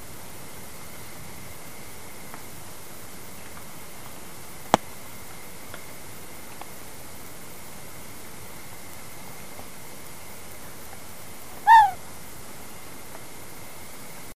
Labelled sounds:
Long-whiskered Owlet (Xenoglaux loweryi)
- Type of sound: song